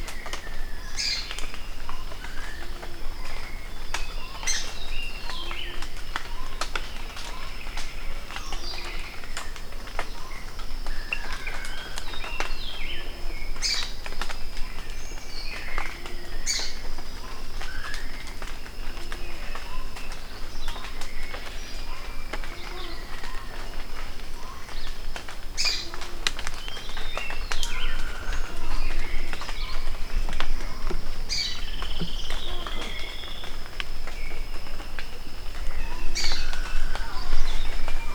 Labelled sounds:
Stub-tailed Spadebill (Platyrinchus cancrominus)
- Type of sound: call
- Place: Pooks Hill Lodge (near Springfield), Cayo District, Belize
- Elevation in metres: 90
- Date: 2023-04-21 05:53